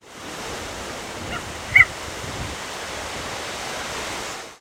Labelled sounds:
Crested Auklet (Aethia cristatella)
- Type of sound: call
- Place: St. Paul Island, Alaska, United States
- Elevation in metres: 15
- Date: 2012-06-23 8:18